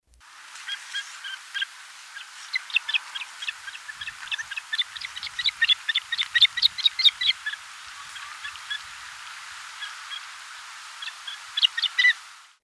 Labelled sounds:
Variable Hawk (Geranoaetus polyosoma)
- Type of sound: courtship display
- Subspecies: polyosoma
- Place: Pichincha: Loma Yanayacu Polylepis forest, Volcán Pichincha, Ecuador
- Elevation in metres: 3650